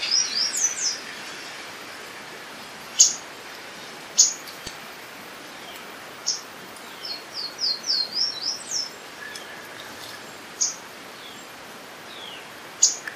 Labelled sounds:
Golden-crowned Warbler (Basileuterus culicivorus)
- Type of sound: song
- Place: Porto Franco, Maranhão Ecopousada Brasil, Brazil
- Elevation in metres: 280
- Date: 2019-07-13 15:36